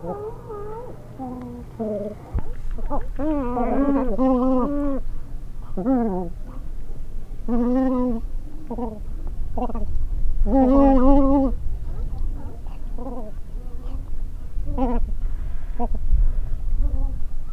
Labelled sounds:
Pelagic Cormorant (Urile pelagicus)
- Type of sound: call